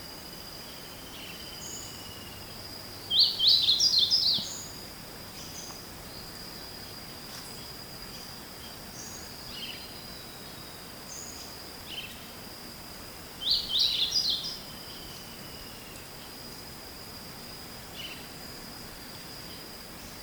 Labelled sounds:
Blackish-blue Seedeater (Amaurospiza moesta)
- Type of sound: song
- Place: Campo Mourão, Paraná, Brazil
- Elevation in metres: 650
- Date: 2016-01-16 07:00